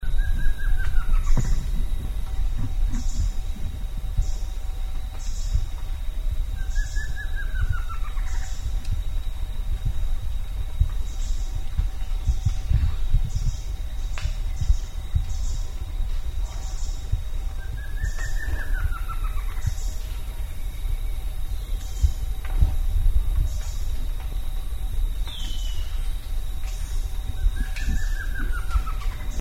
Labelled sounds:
Plain Antvireo (Dysithamnus mentalis)
- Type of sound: song
- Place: San Bernardo (Cundinamarca), Colombia
- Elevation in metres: 2500
- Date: 2008-08-03 06:15